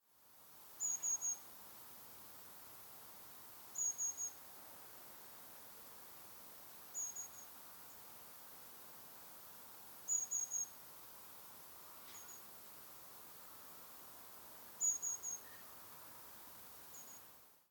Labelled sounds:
Long-tailed Tit (Aegithalos caudatus)
- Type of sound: call
- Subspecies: caudatus
- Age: adult
- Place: Minde, Bergen, Vestland, Norway
- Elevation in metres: 90
- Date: 2022-03-20 12:30